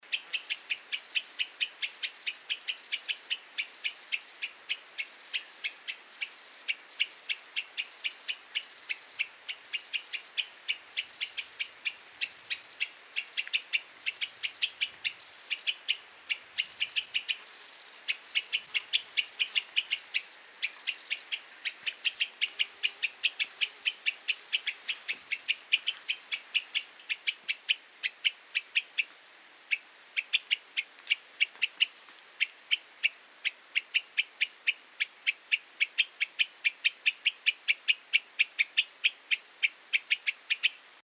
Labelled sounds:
Two-banded Warbler (Myiothlypis bivittata)